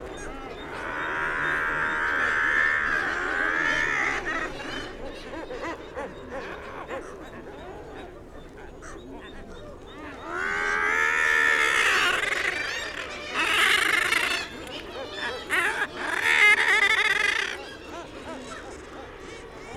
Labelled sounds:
Common Murre (Uria aalge)
- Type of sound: call
- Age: adult
- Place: Staple Island, Northumberland, England, United Kingdom
- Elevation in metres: 0
- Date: 2001-05-22 12:00